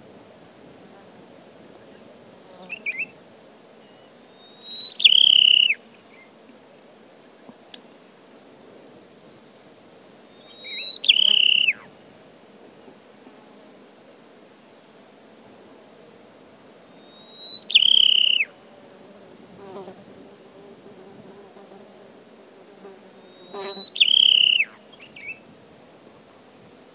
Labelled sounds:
African Rock Pipit (Anthus crenatus)
- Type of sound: song